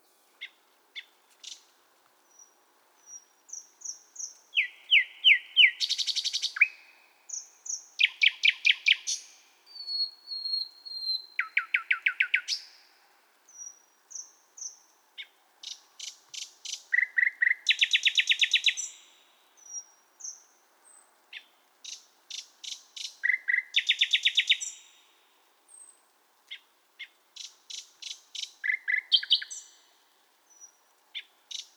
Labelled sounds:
Common Nightingale (Luscinia megarhynchos)
- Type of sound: song